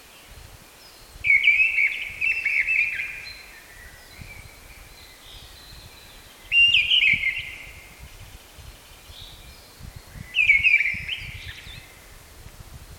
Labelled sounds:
Mistle Thrush (Turdus viscivorus)
- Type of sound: song